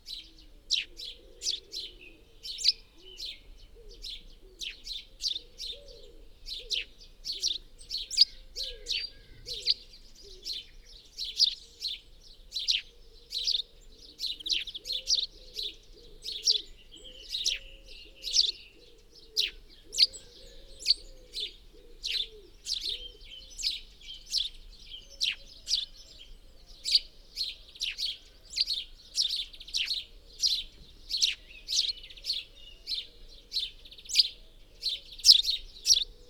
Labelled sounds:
Eurasian Tree Sparrow (Passer montanus)
- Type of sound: call, flight call
- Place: Ryedale District (near Helperthorpe), North Yorkshire, England, United Kingdom
- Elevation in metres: 80
- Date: 2013-05-05 05:38